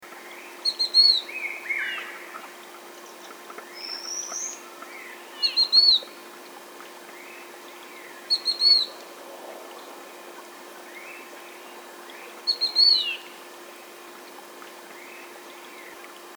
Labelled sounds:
Manipur Fulvetta (Fulvetta manipurensis)
- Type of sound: song
- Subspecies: manipurensis
- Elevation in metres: 2300
- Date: 2013-04-09 16:20
- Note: Same bird(s) as XC157723. Small group in bamboo